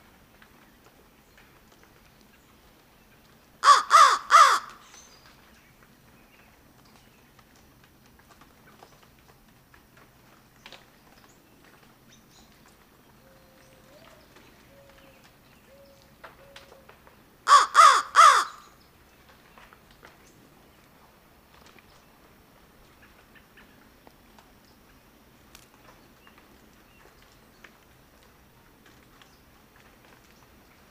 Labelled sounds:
American Crow (Corvus brachyrhynchos)
- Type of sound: call